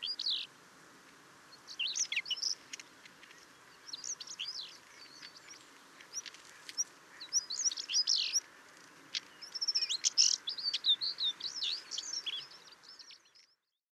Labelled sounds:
European Stonechat (Saxicola rubicola)
- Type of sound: song